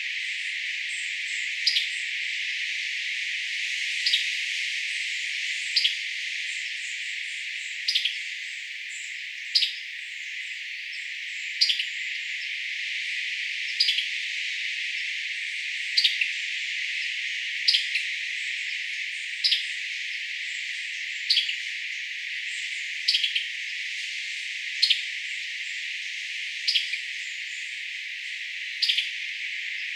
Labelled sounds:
Summer Tanager (Piranga rubra)
- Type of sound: call